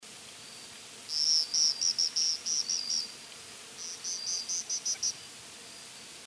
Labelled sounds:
Neotropical Palm Swift (Tachornis squamata)
- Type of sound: song
- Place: Rio Sucuriú, Três Lagoas, Mato Grosso do Sul, Brazil
- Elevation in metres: 290
- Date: 2019-07-22 9:10
- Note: DCB 763-13